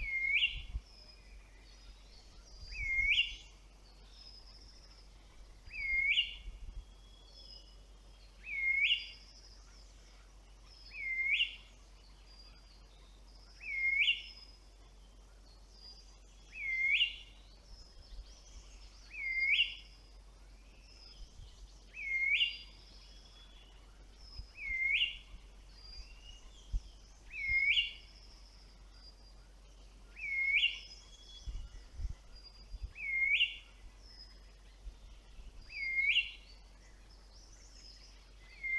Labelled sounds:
Chestnut-crowned Laughingthrush (Trochalopteron erythrocephalum)
- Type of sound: call